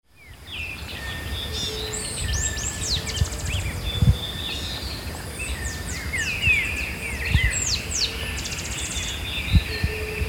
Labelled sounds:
Black-capped Sparrow (Arremon abeillei)
- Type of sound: song
- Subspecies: abeillei
- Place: Loja: Los Llanos, 12 km S Catacocha, Ecuador
- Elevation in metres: 1200
- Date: 2000-04-28 07:30